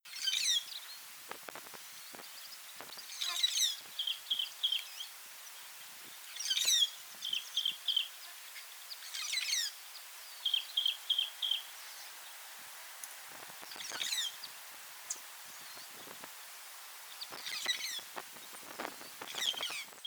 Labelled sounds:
White-headed Buffalo Weaver (Dinemellia dinemelli)
- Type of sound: call
- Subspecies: dinemelli
- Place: Qori Jabley area, Woqooyi Galbeed, Somaliland, Somalia
- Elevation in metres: 1100
- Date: 2014-04-04 13:45
- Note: Coordinates approximate